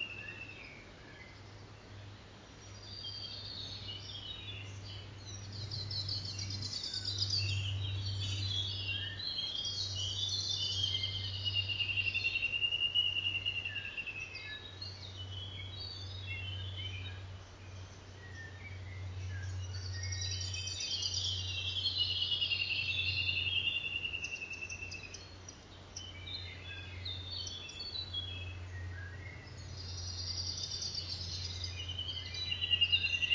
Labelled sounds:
Eurasian Blackcap (Sylvia atricapilla)